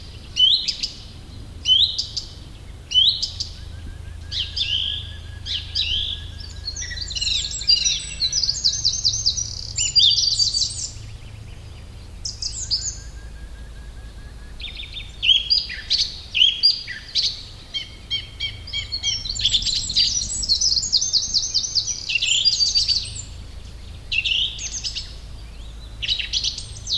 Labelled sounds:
Song Thrush (Turdus philomelos)
- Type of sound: song